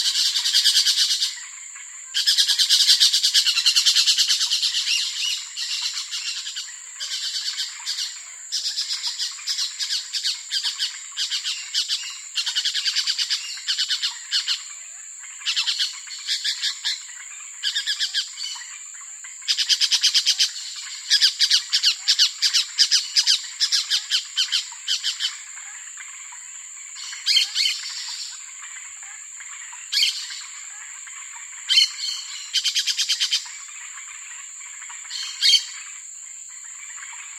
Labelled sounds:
Orange-chinned Parakeet (Brotogeris jugularis)
- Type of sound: song